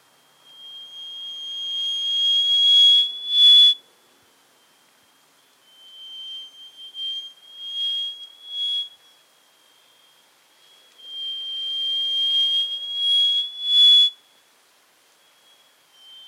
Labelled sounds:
Black-and-gold Cotinga (Lipaugus ater)
- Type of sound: song